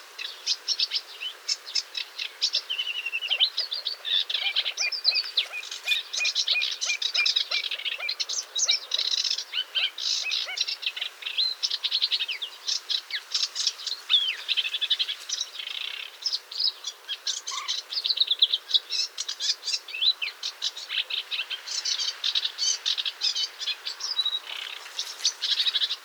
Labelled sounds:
Moustached Warbler (Acrocephalus melanopogon)
- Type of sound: song